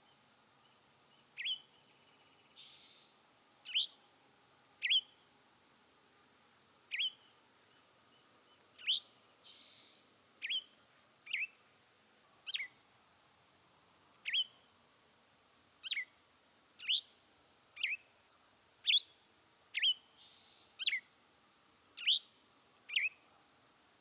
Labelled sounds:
Grey Vireo (Vireo vicinior)